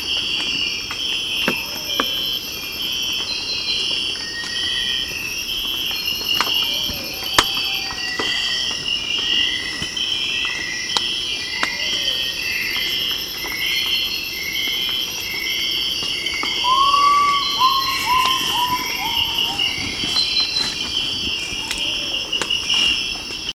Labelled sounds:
Common Potoo (Nyctibius griseus)
- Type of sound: song